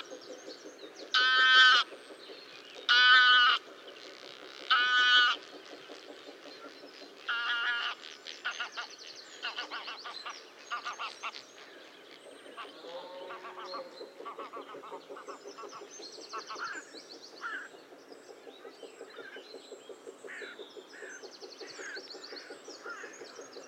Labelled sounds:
Greylag Goose (Anser anser)
- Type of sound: flight call